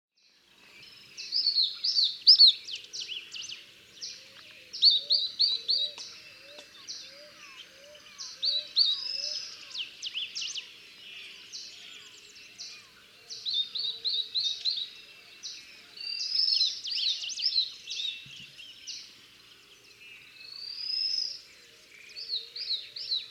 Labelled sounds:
Masked Gnatcatcher (Polioptila dumicola)
- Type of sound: song
- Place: Taco Pozo, Chaco, Argentina
- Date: 2013-10-22 07:00